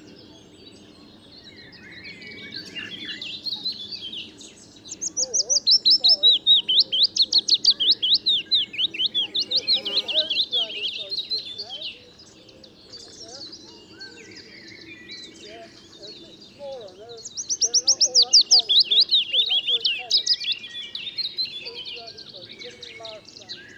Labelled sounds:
Willow Warbler (Phylloscopus trochilus)
- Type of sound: song